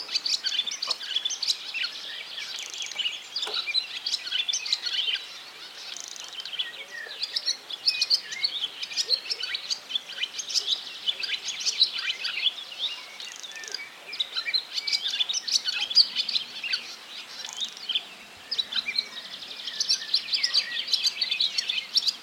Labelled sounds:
Barn Swallow (Hirundo rustica)
- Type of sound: song